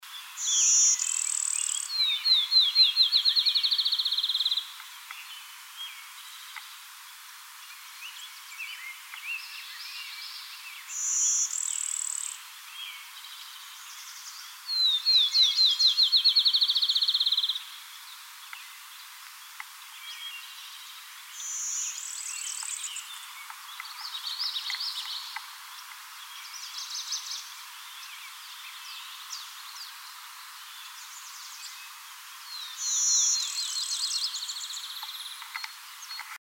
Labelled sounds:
Blue-winged Warbler (Vermivora cyanoptera)
- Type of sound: song
- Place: Cranberry Lake Park, Oakland County, Michigan, United States
- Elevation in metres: 300
- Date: 2016-05-12 09:00